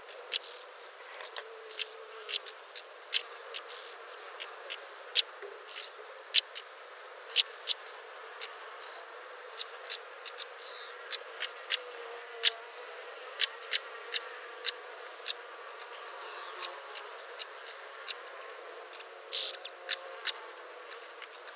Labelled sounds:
European Stonechat (Saxicola rubicola)
- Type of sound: begging call, call
- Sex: female, male
- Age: adult, juvenile
- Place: Arrondissement de Poitiers (near Beaumont Saint-Cyr), Vienne, Nouvelle-Aquitaine, France
- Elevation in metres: 130
- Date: 2014-08-16 11:00
- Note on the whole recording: 1 juvenile & 2 adults